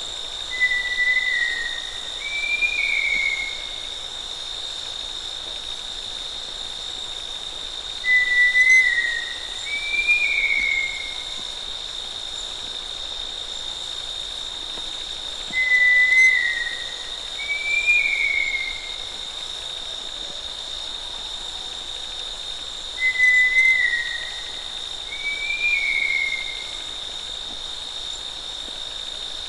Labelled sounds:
Little Tinamou (Crypturellus soui)
- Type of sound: song